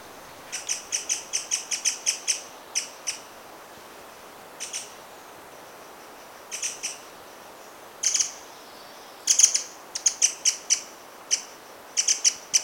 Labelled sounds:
Beautiful Sibia (Heterophasia pulchella)
- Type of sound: call
- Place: below Lama Camp, India
- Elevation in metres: 2200
- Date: 2017-03-01 11:00